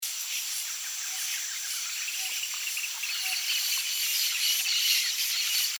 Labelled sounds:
Plum-throated Cotinga (Cotinga maynana)
- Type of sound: wing whistling
- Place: Portillo, S of Iberia, Madre de Dios, Peru
- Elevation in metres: 300
- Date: 2011-11-19 09:40
- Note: Whistling of wings from a male as it flew from a perch and across field and road. Possibly attracted by playback of Micrastur buckleyi